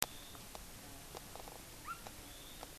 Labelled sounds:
Blackish Tapaculo (Scytalopus latrans)
- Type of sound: call
- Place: Alto Cantagallos, San Vicente, Yariguies, Santander, 06°49’N, 73°22, Colombia
- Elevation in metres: 2400